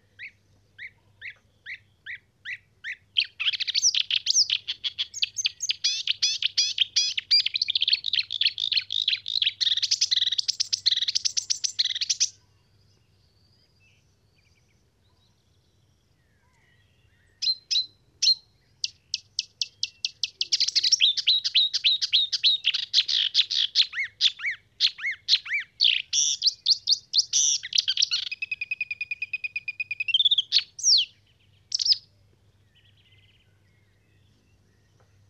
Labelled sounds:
Marsh Warbler (Acrocephalus palustris)
- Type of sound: song